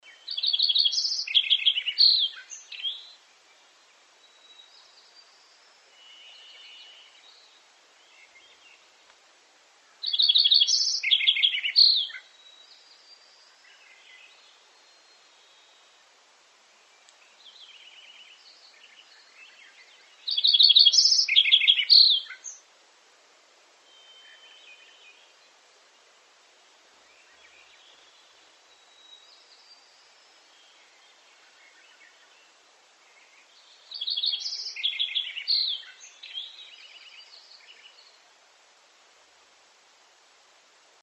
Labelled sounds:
Lincoln's Sparrow (Melospiza lincolnii)
- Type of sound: song
- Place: Lower Kantishna River, Alaska, United States
- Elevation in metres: 168
- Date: 2010-06-11 01:43